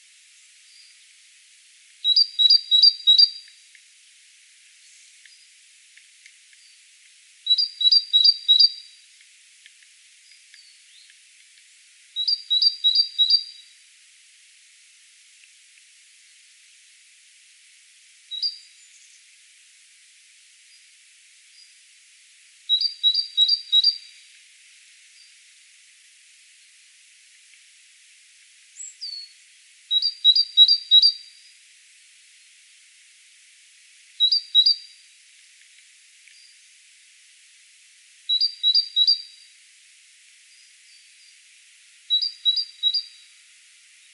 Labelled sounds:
Great Tit (Parus major)
- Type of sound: song